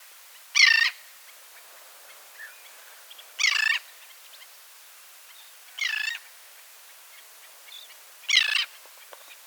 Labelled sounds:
Royal Tern (Thalasseus maximus)
- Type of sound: call, flight call
- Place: Paredones, Ahome, Sinaloa, Mexico
- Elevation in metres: 0
- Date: 2020-07-06 07:00